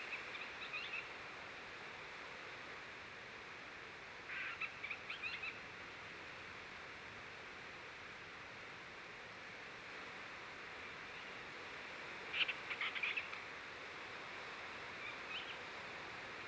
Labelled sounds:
Band-rumped Storm Petrel (Hydrobates castro)
- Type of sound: song